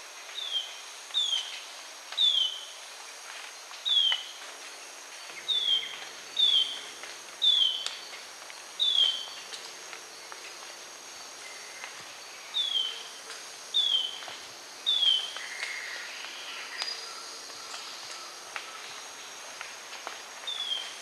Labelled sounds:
Alagoas Antwren (Myrmotherula snowi)
- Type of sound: song